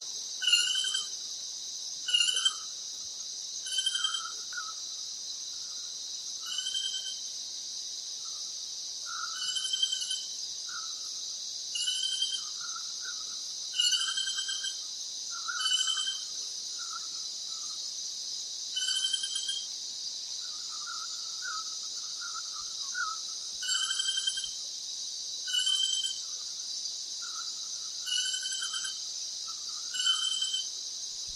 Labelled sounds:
Crimson-backed Flameback (Chrysocolaptes stricklandi)
- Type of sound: call
- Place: Ratnapura, Sabaragamuwa Province, Sri Lanka
- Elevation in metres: 750
- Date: 2015-02-05 09:30